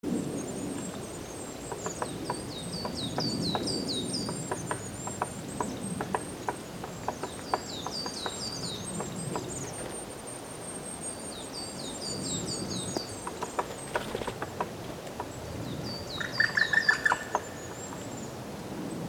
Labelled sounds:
Goldcrest (Regulus regulus)
- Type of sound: call, song
- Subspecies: regulus
- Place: Zvenigovskiy rayon, Respublika Mariy El, Russian Federation
- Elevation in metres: 80
- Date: 2015-03-15 08:30